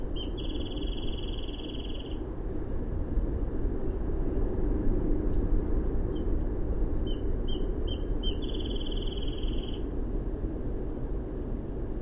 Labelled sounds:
Wrentit (Chamaea fasciata)
- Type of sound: song
- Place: LA MISION, Ensenada, Baja California, Mexico
- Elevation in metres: 0
- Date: 2016-10-24 10:00